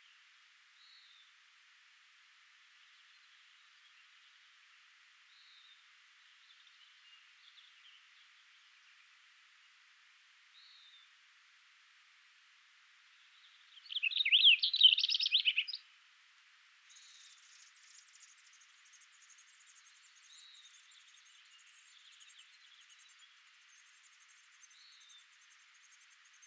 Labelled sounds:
Cassin's Finch (Haemorhous cassinii)
- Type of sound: song